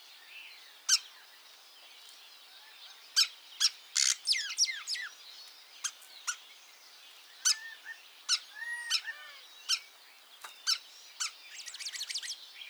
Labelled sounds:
Canyon Towhee (Melozone fusca)